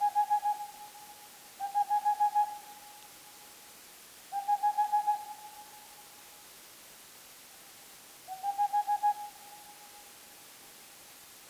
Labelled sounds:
Boreal Owl (Aegolius funereus)
- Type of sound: song